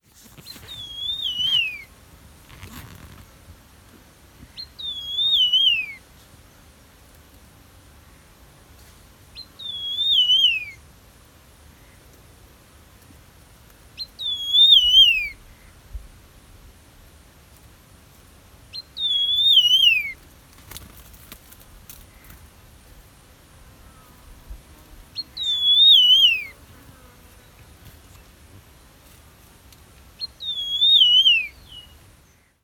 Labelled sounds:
Sunda Bush Warbler (Horornis vulcanius)
- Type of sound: song
- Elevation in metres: 2400
- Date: 2018-03-29 09:40